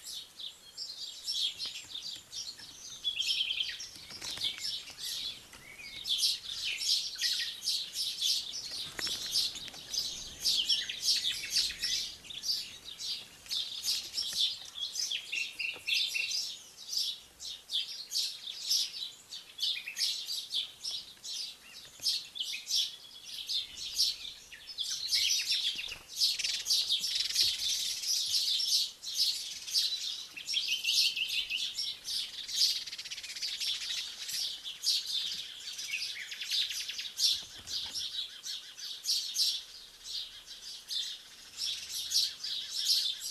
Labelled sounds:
House Sparrow (Passer domesticus)